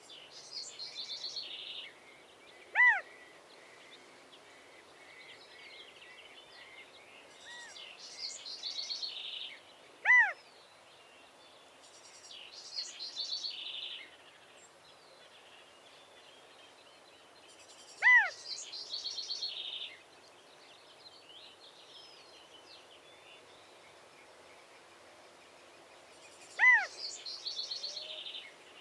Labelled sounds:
California Quail (Callipepla californica)
- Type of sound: call